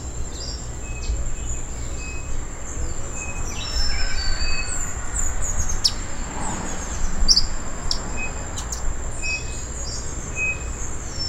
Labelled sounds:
Scaly-breasted Hummingbird (Phaeochroa cuvierii)
- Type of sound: song